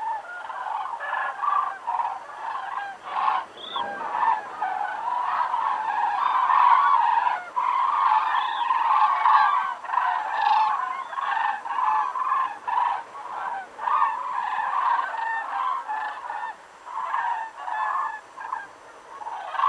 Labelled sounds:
Black-necked Crane (Grus nigricollis)